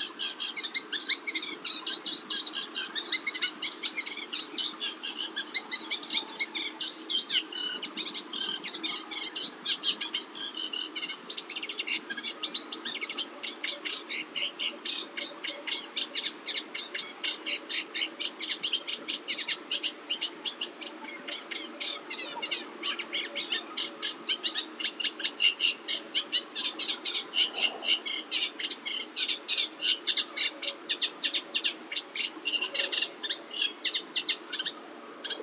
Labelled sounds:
Eurasian Reed Warbler (Acrocephalus scirpaceus)
- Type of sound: song